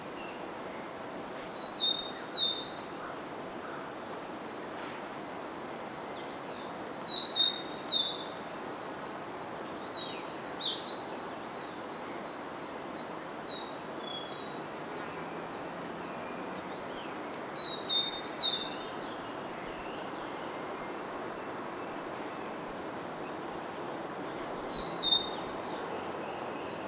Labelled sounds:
Taiwan Vivid Niltava (Niltava vivida)
- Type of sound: song
- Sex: male
- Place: Taiwan, Kaohsiung City
- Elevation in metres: 1300
- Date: 2020-04-15 08:23